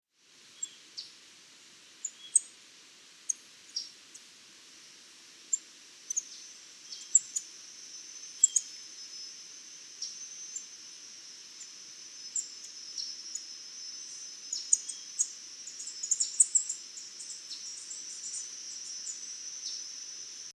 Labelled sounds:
Spangle-cheeked Tanager (Tangara dowii)
- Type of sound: call
- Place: Tapantí NP, Cartago, Costa Rica
- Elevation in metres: 1250
- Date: 2010-03-16 09:30